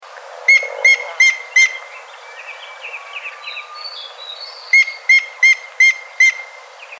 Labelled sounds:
Grey-headed Woodpecker (Picus canus)
- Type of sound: call
- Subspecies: sobrinus
- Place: Emei Feng summit, China
- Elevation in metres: 1550
- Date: 2019-05-21 08:00